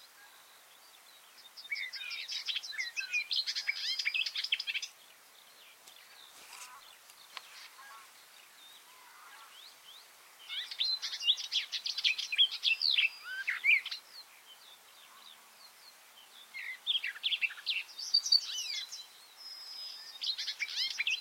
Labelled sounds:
Garden Warbler (Sylvia borin)
- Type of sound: song